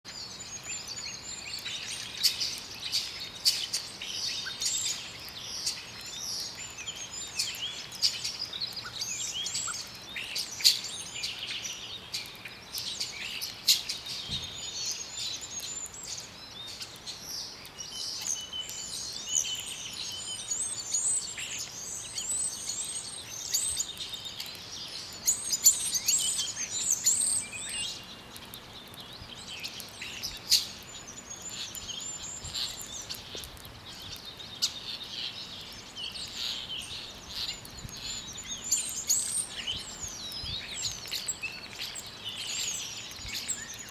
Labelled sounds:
Common Starling (Sturnus vulgaris)
- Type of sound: song
- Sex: male
- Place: Smiltene, Smiltenes pilsēta, Smiltene Municipality, Latvia
- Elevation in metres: 110
- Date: 2016-04-22 08:00